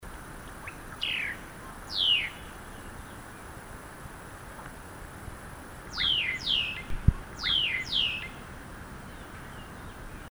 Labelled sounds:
Melodious Blackbird (Dives dives)
- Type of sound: duet, song
- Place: Rancho Cielito, Tamaulipas, Mexico
- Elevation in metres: 140
- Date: 1989-08-09
- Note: Natural song from pair